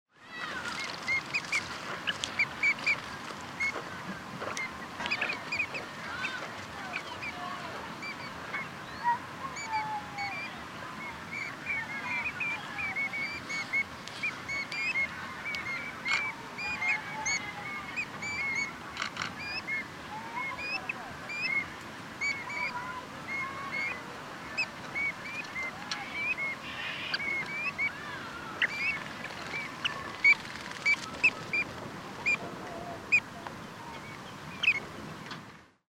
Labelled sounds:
Blue-breasted Bee-eater (Merops variegatus)
- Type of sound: call
- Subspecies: bangweoloensis
- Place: Area north of Kasama, Northern Province, Zambia
- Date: 2016-09-16 16:00